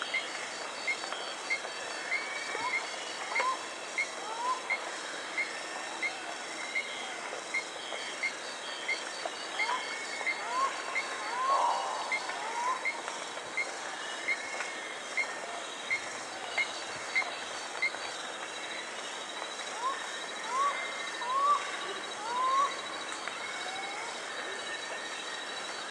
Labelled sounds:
Slaty-backed Forest Falcon (Micrastur mirandollei)